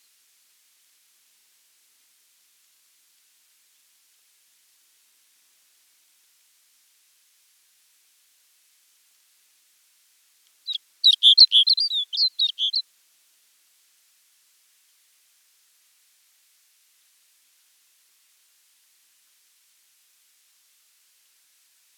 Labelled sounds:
Snow Bunting (Plectrophenax nivalis)
- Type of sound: song